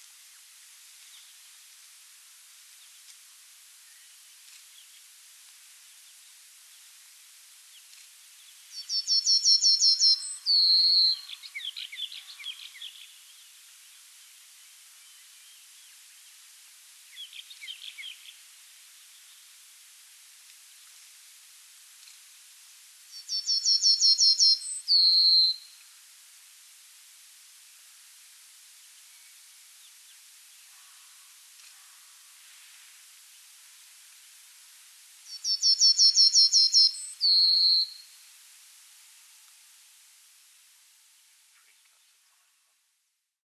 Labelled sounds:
Pine Bunting (Emberiza leucocephalos)
- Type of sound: song